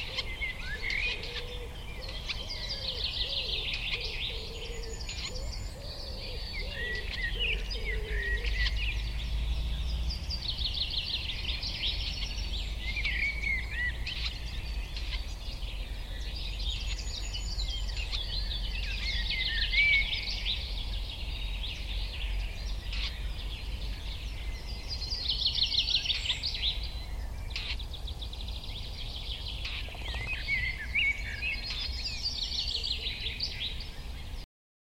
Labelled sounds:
Red-backed Shrike (Lanius collurio)